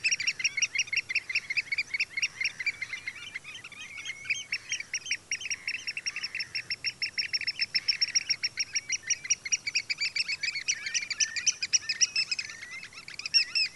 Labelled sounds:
Eurasian Oystercatcher (Haematopus ostralegus)
- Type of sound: flight call